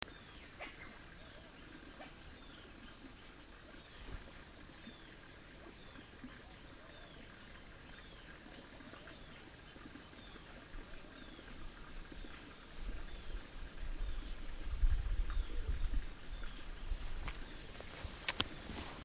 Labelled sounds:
Tropical Kingbird (Tyrannus melancholicus)
- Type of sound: song
- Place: Urpuma, Sandillani, PNN Cotapata, La Paz, Bolivia
- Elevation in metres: 1950